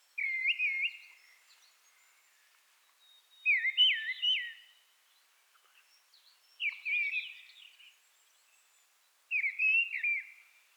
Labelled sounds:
Mistle Thrush (Turdus viscivorus)
- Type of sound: song
- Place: Bieszczadzki NP, (near Ustrzyki Górne), Bieszczady County, Podkarpackie Voivodeship, Poland
- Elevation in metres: 700
- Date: 2020-05-20 10:15